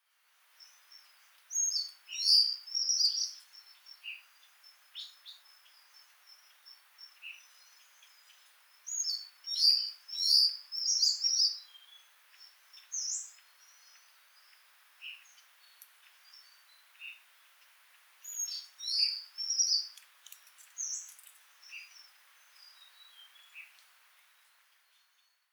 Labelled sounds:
White-gorgeted Flycatcher (Anthipes monileger)
- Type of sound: song
- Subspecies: leucops
- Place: Tad Fane, Paksong KM38, Champasak, Laos
- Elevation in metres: 950
- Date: 2022-01-30 07:00